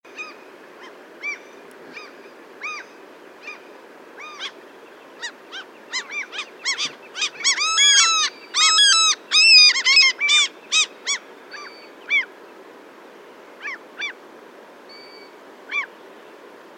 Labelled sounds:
Common Gull (Larus canus)
- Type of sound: call, flight call, song
- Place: Lierne, Trøndelag, Norway
- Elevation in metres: 340
- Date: 2020-05-21 22:55